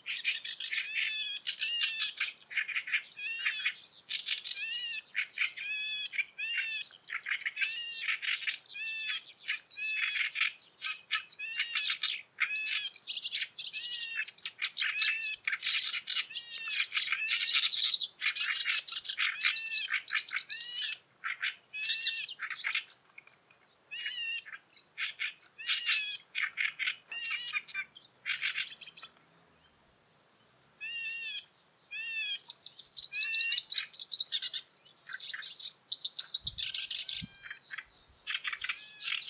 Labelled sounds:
Oriental Reed Warbler (Acrocephalus orientalis)
- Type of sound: song